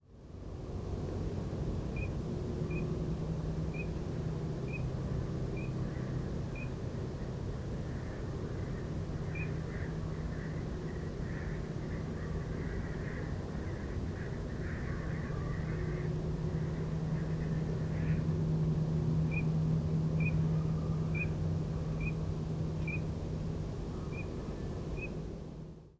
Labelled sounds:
Eurasian Teal (Anas crecca)
- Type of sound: flight call, nocturnal flight call
- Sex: male
- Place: Feuguerolles-Bully (Feuguerolles bourg), Calvados, Normandie, France
- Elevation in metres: 60
- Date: 2023-04-20 03:35